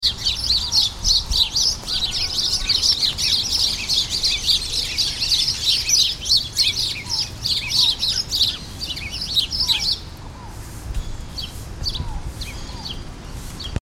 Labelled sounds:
House Sparrow (Passer domesticus)
- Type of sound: song
- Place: Iporá, State of Goiás, Brazil
- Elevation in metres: 600
- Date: 2019-07-05 08:51
- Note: In a square with Erika C. Soares Valadão (UEG/PPGAS Morrinhos) and Gabriela A. Marçal Franco